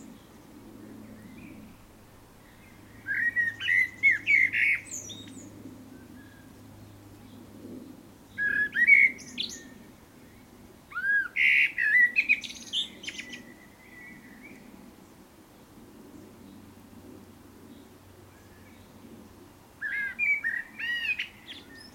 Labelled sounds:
Common Blackbird (Turdus merula)
- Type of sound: song